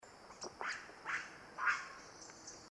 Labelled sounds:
Bay-ringed Tyrannulet (Phylloscartes sylviolus)
- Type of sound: call
- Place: Km 2 (Bosque Encantado), RN Bosque Mbaracayú, Paraguay
- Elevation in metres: 200
- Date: 1996-06-18 9:00
- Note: poco audible "chi-chi" esta vocalización es menos frecuente que "chi-di" (XC405406); se repite dos veces (antes y después de C. haemorrhous). Alto en copas de árboles. Una pareja